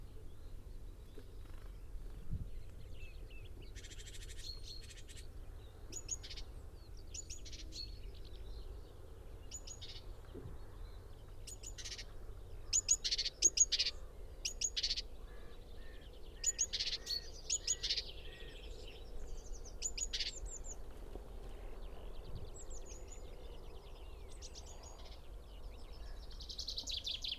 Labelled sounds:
Great Tit (Parus major)
- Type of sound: call
- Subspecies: newtoni
- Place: Ryedale District (near Malton), North Yorkshire, England, United Kingdom
- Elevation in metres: 170
- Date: 2018-03-07 07:09